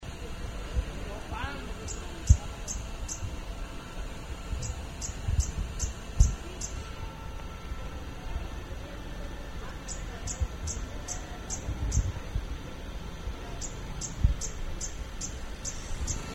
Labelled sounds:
Sparkling Violetear (Colibri coruscans)
- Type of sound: song
- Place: Parque Natural Sumapaz, Laguna de Chisaca, Colombia
- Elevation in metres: 3800
- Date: 2011-08-15 08:00